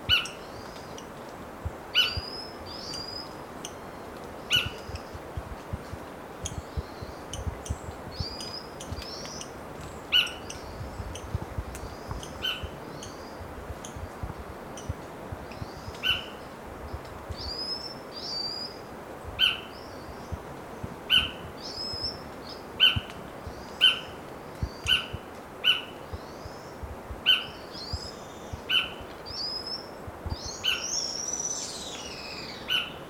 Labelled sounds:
Unicolored Tapaculo (Scytalopus unicolor)
- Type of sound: call